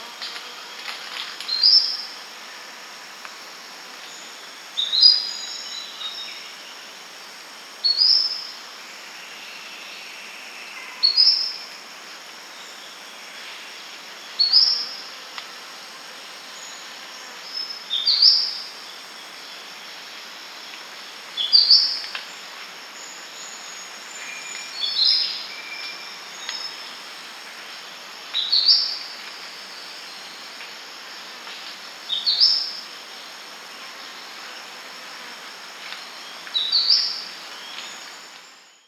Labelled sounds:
Mistletoebird (Dicaeum hirundinaceum)
- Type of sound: call